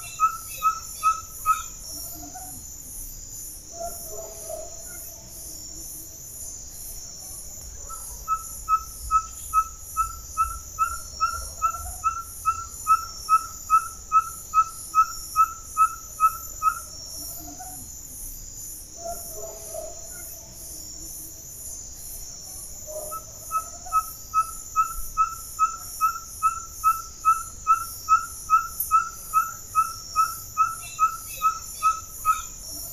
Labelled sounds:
Ferruginous Pygmy Owl (Glaucidium brasilianum)